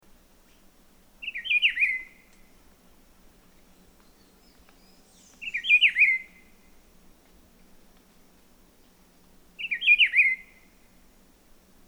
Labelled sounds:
Rufous-browed Peppershrike (Cyclarhis gujanensis)
- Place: Saracá Taquera National Forest, State of Pará, Brazil
- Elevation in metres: 170
- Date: 2020-11-28 07:00